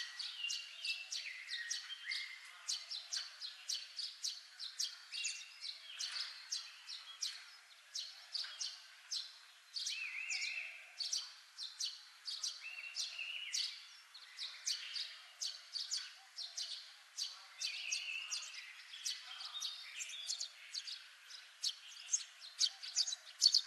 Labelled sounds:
Eurasian Tree Sparrow (Passer montanus)